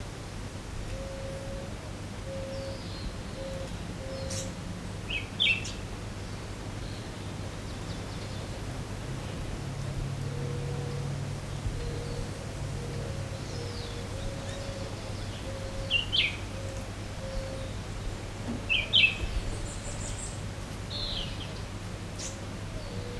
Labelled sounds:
Black-whiskered Vireo (Vireo altiloquus)
- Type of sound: song
- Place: Sion Hill, Saint James, Barbados
- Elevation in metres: 170
- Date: 2019-02-19 07:06
- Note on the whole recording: No modification. Bird perched inside tree, not seen